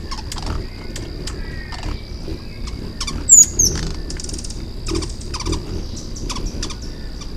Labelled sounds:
Rufous-tailed Hummingbird (Amazilia tzacatl)
- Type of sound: call
- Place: Puntarenas, Costa Rica
- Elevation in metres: 1400
- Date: 2013-05-29 06:32